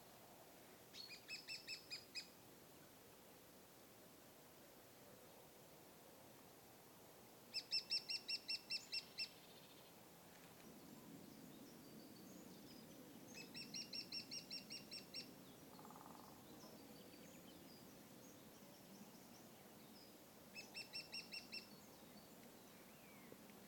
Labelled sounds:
Lesser Spotted Woodpecker (Dryobates minor)
- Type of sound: call
- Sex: female
- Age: adult
- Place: Saint-Brice, Mayenne, Pays de la Loire, France
- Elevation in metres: 70
- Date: 2021-02-14 08:30